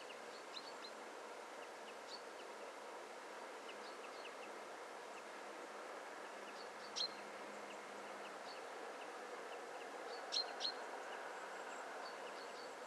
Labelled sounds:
Common Chaffinch (Fringilla coelebs)
- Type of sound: flight call